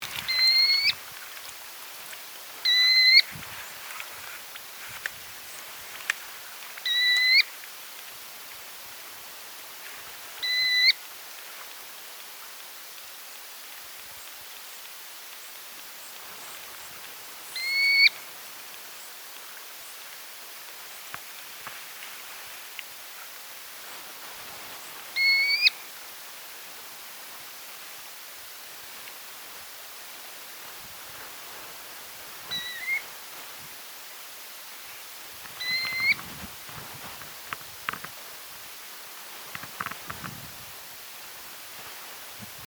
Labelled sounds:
Baird's Sandpiper (Calidris bairdii)
- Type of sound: call
- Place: R16-Strobel Plateau, Santa Cruz Province, Argentina
- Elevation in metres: 1000
- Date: 2019-02-02 21:00
- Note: About 30ft away in mudflats on edge of large lagoon